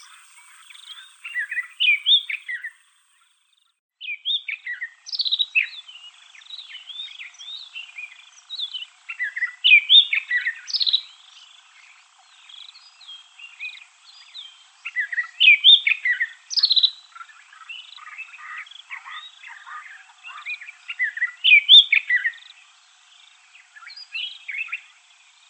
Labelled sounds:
White-throated Robin-Chat (Cossypha humeralis)
- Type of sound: song